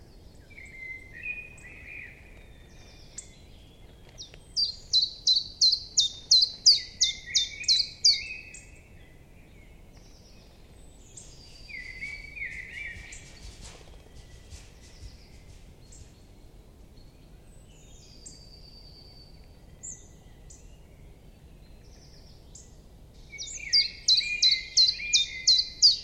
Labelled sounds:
Common Chiffchaff (Phylloscopus collybita)
- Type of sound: song